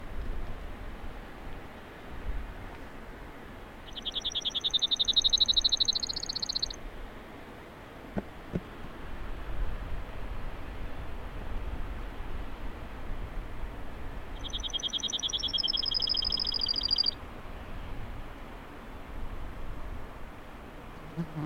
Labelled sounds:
Brewer's Sparrow (Spizella breweri)
- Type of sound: song
- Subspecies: taverneri
- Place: Piegan Pass GNP, Glacier County, Montana, United States
- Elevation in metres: 2300
- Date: 2015-07-02 16:14